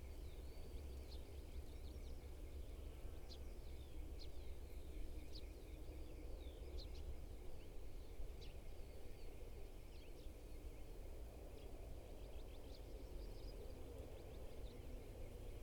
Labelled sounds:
Eurasian Skylark (Alauda arvensis)